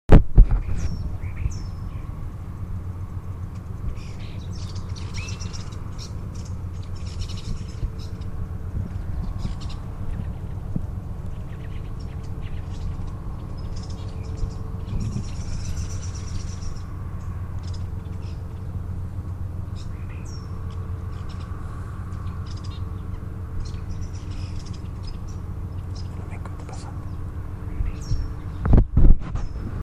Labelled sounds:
Spotless Starling (Sturnus unicolor)
- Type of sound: call
- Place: laguna la calatilla, huelva, andalucía, Spain
- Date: 2014-08-20
- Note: A group perched on a tree near a lagoon. Un grupo posado en un árbol cerca de una laguna